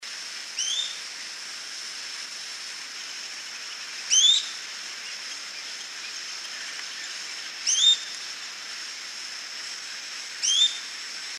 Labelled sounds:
Grey-crowned Flatbill (Tolmomyias poliocephalus)
- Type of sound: call
- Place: Igarapé São José, Parque Nacional da Amazônia, Itaituba, Pará, Brazil
- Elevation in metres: 45
- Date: 2012-08-05 8:45